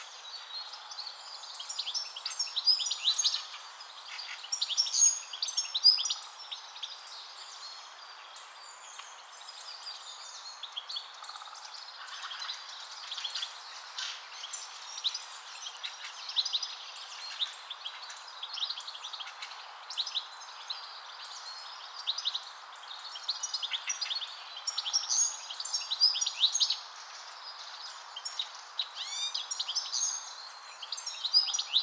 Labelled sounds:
European Goldfinch (Carduelis carduelis)
- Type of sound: song